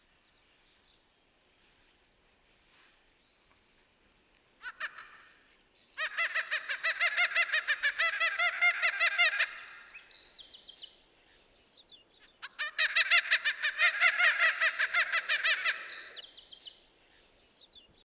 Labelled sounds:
Maroon-fronted Parrot (Rhynchopsitta terrisi)
- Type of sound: call